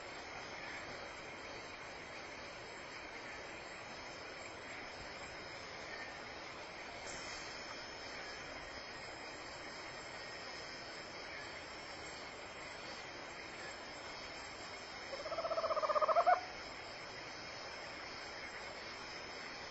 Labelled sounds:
Tropical Screech Owl (Megascops choliba)